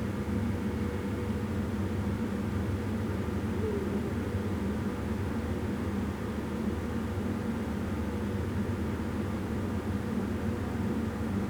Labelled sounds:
Eurasian Eagle-Owl (Bubo bubo)
- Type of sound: song